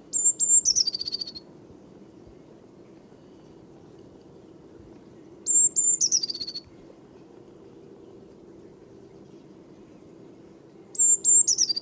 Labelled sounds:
Eurasian Blue Tit (Cyanistes caeruleus)
- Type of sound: song